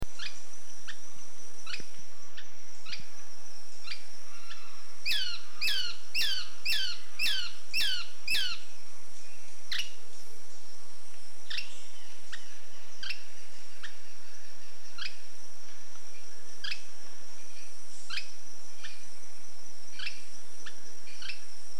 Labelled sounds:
Ochre-bellied Flycatcher (Mionectes oleagineus)
- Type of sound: call, song
- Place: Reserva Ecológica de Guapiaçu, RJ, Brazil
- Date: 2006-10-02 8:30